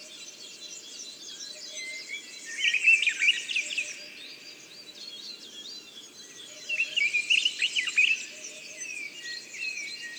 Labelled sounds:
Mistle Thrush (Turdus viscivorus)
- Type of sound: song